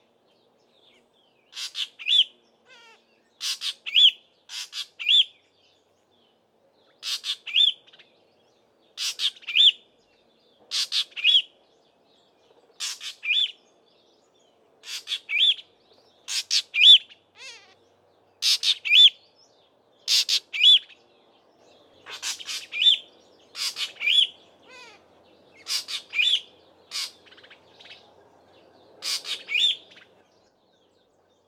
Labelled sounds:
Fork-tailed Drongo (Dicrurus adsimilis)